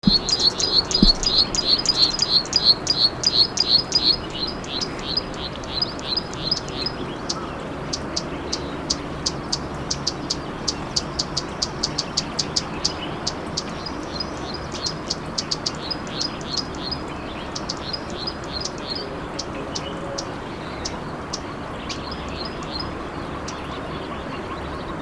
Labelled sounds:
Tawny-flanked Prinia (Prinia subflava)
- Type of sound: song
- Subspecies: subflava
- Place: Parc national de Bamako, Mali
- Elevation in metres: 360
- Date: 2015-10-10 07:55